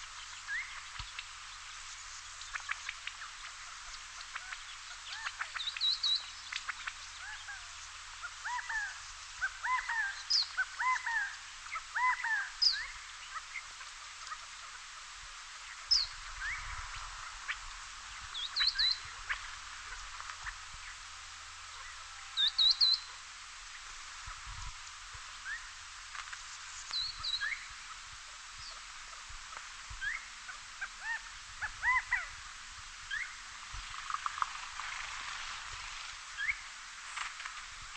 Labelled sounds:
California Quail (Callipepla californica)